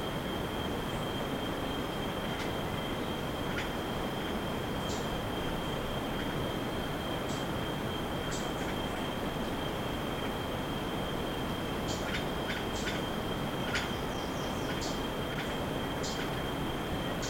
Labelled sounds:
Gorgeted Wood Quail (Odontophorus strophium)
- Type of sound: call